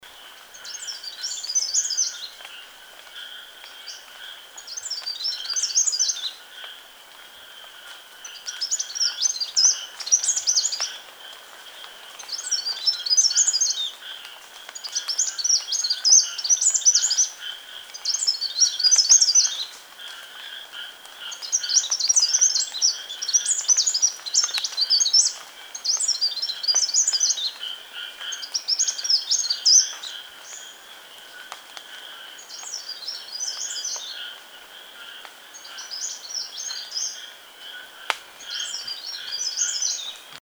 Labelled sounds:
Island Leaf Warbler (Phylloscopus poliocephalus)
- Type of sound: song
- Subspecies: becki
- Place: Chupukama Ridge Guadalcanal 1470m, Solomon Islands
- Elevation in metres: 1480
- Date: 2015-09-12 16:27
- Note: Probably same bird as XC283826 [Thanks to AMNH for allowing me to join their CEPF-funded expedition]